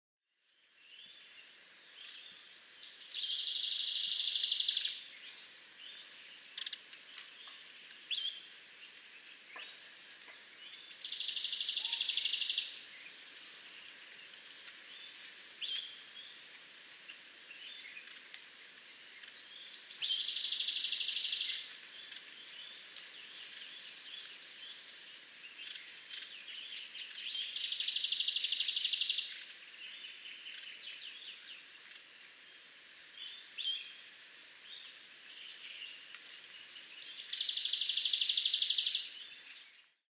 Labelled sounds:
Barratt's Warbler (Bradypterus barratti)
- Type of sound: song
- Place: Xumeni Forest, Kwazulu-Natal, South Africa
- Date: 2014-10-29 09:00